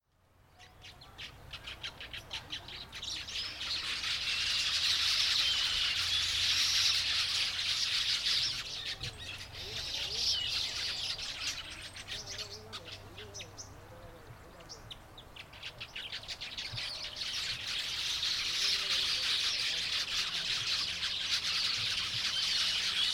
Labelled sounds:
Baya Weaver (Ploceus philippinus)
- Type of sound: call
- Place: Centre for Desert & Ocean (CEDO), India
- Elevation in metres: 110
- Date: 2020-02-07 12:00
- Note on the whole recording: Flock calls from group, mostly hidden, in dense hedge along dry riverbed